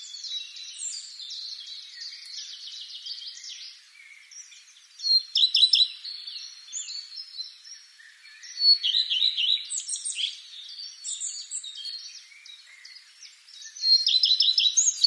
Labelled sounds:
Common Redstart (Phoenicurus phoenicurus)